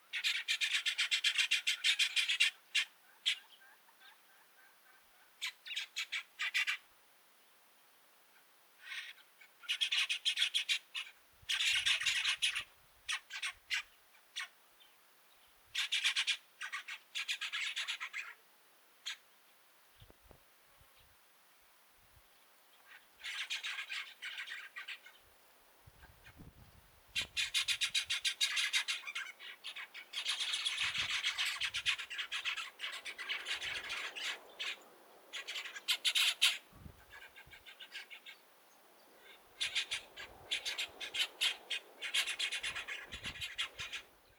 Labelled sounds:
White-billed Buffalo Weaver (Bubalornis albirostris)
- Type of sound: call
- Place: Nébé, Diourbel, Senegal
- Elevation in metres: 20
- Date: 2018-06-18 12:00
- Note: Several (5-10) birds at a small colony